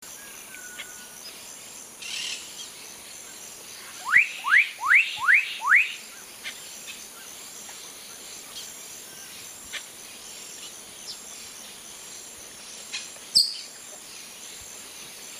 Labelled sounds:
Black-capped Donacobius (Donacobius atricapilla)
- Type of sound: call
- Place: Pouso Alegre Lodge, Poconé, Mato Grosso, Brazil
- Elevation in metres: 120
- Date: 2019-05-23 10:00